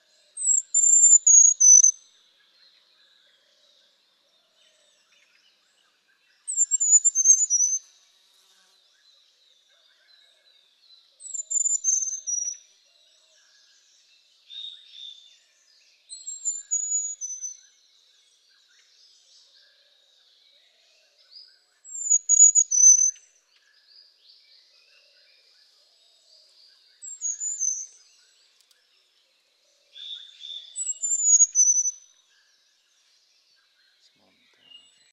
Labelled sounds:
Small Niltava (Niltava macgrigoriae)
- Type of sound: Song